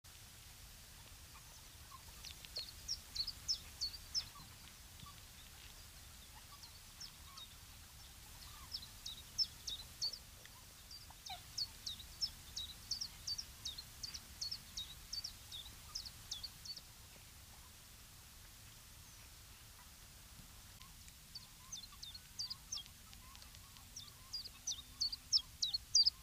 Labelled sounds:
Common Chiffchaff (Phylloscopus collybita)
- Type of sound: song
- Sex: male
- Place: brazo del este, sevilla, andalucía, Spain
- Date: 2016-01-22
- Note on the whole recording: interesante mosquitero que comienza con canto de Ph.Collybita y acaba con una frase posiblemente de Ph.Trochilus. Tal vez sea un híbrido o un ejemplar que por error aprendió frases de una especie que no es la suya. El ecosistema consiste en una serie de campos de arroz irrigados por acequias y canales que forman meandros y charcas y tienen gran cantidad de vegetación riparia. Es en estos últimos donde se encuentra la mayor cantidad de especies de aves. También hay algunos valdíos y almajares